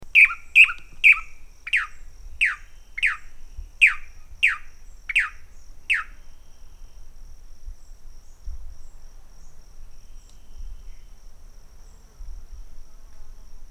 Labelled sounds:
Blue Manakin (Chiroxiphia caudata)
- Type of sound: song
- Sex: male
- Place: São Paulo/SP- APA Capivari Monos, Brazil
- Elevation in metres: 750
- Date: 2016-11-01 09:00